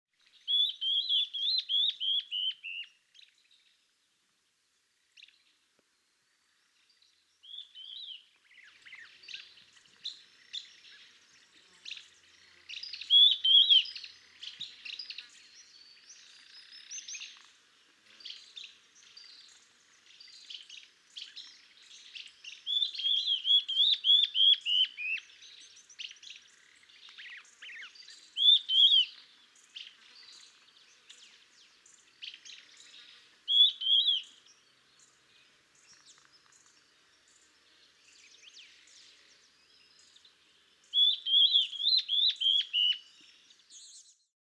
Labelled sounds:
Stripe-backed Antbird (Myrmorchilus strigilatus)